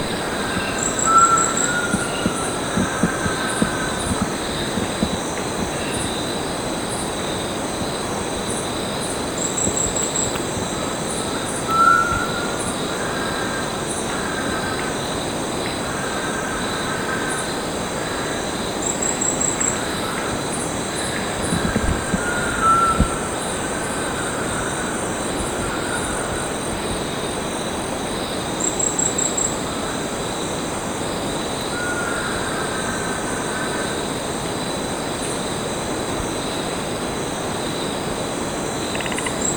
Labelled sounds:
Sulawesi Scops Owl (Otus manadensis)
- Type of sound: song
- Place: Dumoga Bone National Park, Sulawesi, Indonesia
- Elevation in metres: 1300
- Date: 1997-07-24
- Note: Somewhat filtered in the high-frequency range